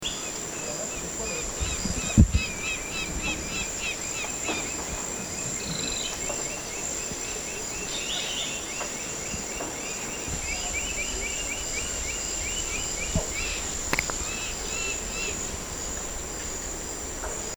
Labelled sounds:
Bat Hawk (Macheiramphus alcinus)
- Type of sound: flight call
- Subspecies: alcinus
- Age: adult
- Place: Gomantong Caves, Kinabatangan, Sabah, Borneo, Malaysia
- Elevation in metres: 30
- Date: 2022-05-28 16:00